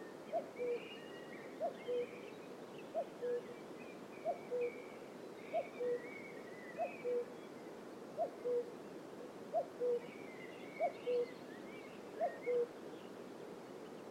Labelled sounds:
Common Cuckoo (Cuculus canorus)